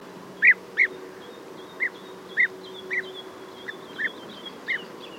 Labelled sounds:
European Bee-eater (Merops apiaster)
- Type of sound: flight call
- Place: Saint-Martin-de-Crau, Bouches-du-Rhône, Provence-Alpes-Côte d'Azur, France
- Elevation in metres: 170
- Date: 2010-05-10